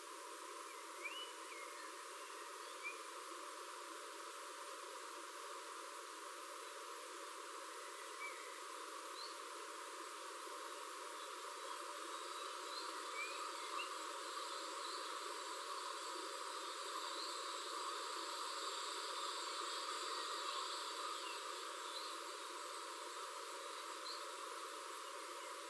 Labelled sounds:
Common Chiffchaff (Phylloscopus collybita)
- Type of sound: call